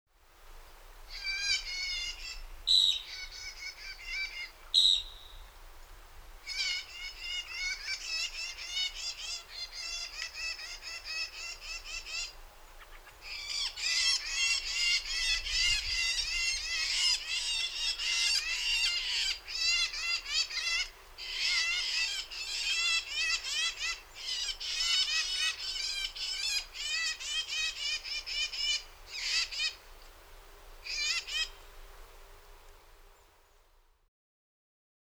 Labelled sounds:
Great Grey Shrike (Lanius excubitor)
- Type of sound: call
- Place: Gmina Dzierzgowo, Mława County, Masovian Voivodeship, Poland
- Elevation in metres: 140
- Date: 2018-10-16 12:00